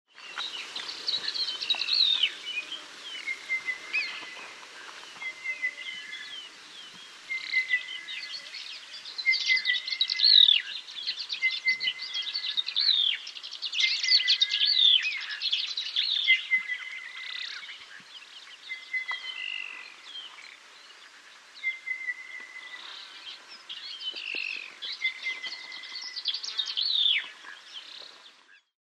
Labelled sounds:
Cape Grassbird (Sphenoeacus afer)
- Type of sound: song
- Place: Memel area, Free State, South Africa
- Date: 2014-10-25 09:00